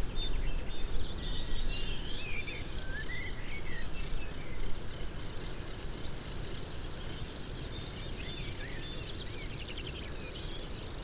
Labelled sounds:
Common Grasshopper Warbler (Locustella naevia)
- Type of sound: song